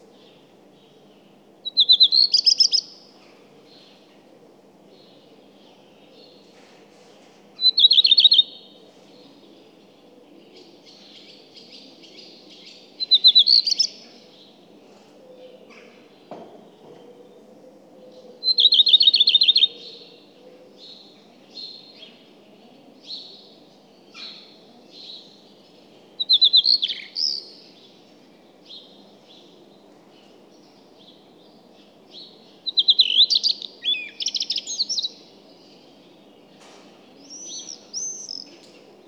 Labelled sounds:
Common Redstart (Phoenicurus phoenicurus)